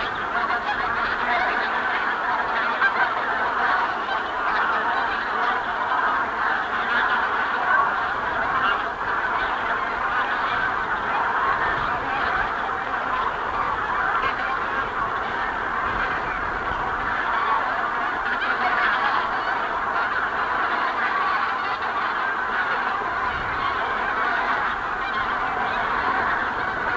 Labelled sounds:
Taiga Bean Goose (Anser fabalis)
- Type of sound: flight call